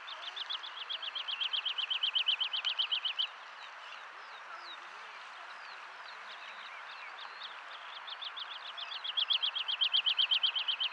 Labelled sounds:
Woodlark (Lullula arborea)
- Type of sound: song